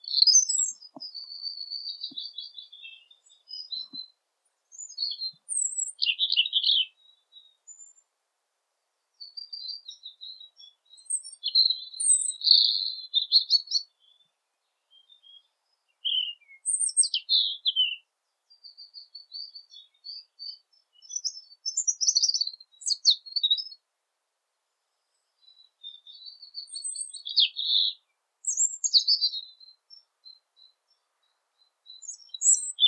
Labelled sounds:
European Robin (Erithacus rubecula)
- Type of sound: song
- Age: adult
- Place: Gmina Podegrodzie (near Brzezna), nowosądecki, Małopolskie, Poland
- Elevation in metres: 300
- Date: 2021-04-11 11:30